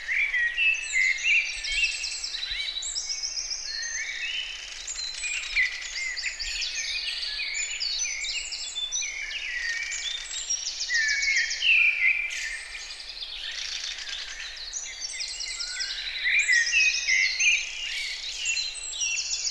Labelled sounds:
Mistle Thrush (Turdus viscivorus)
- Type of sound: call